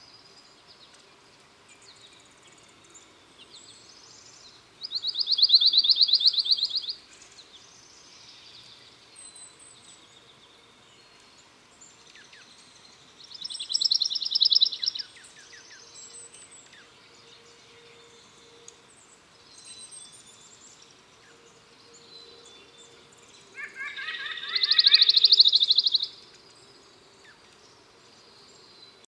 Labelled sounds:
Pine Warbler (Setophaga pinus)
- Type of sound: song